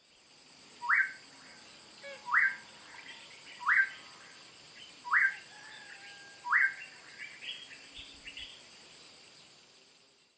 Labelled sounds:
Yellow-crowned Gonolek (Laniarius barbarus)
- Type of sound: song
- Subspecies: barbarus
- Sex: male
- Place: Lodge de Lampsar, Dagana, Saint-Louis, Senegal
- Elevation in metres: 10
- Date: 2018-10-04 06:45
- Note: Male only